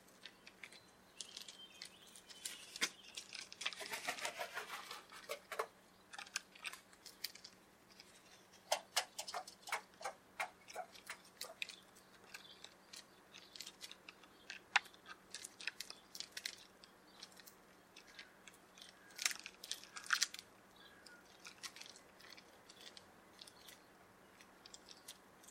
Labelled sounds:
Hooded Crow (Corvus cornix)